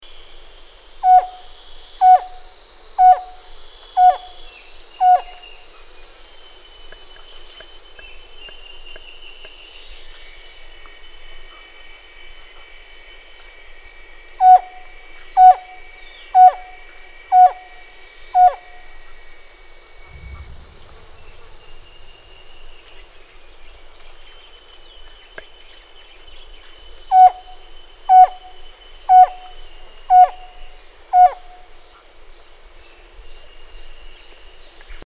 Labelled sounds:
Amazonian Antpitta (Hylopezus berlepschi)
- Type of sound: canto
- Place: FLONA de Carajás, Parauapebas-PA, Pará, Brazil
- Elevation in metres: 400
- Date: 2014-07-19 11:05
- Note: remarks:Fotografia; habitat:Amazônia - Centro Xingu; recorder:Sony PCM-M10; microphone:Sennheiser ME-066; volume setting:??; weather:Ensolarado